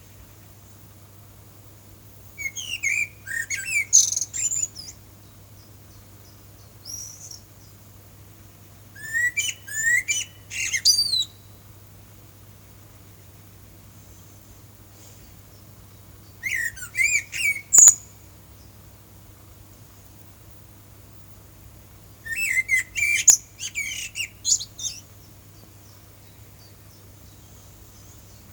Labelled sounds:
Common Blackbird (Turdus merula)
- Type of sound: song